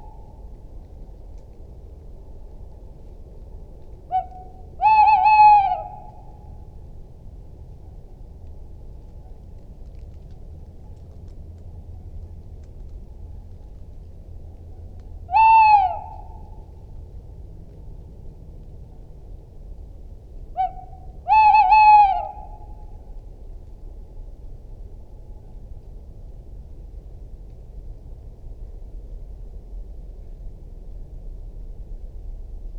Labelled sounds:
Tawny Owl (Strix aluco)
- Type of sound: song